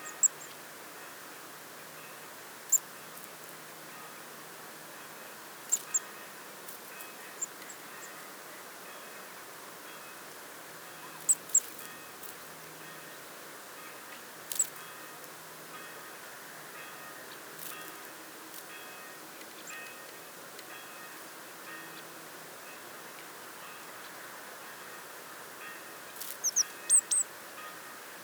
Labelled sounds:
Eurasian Blue Tit (Cyanistes caeruleus)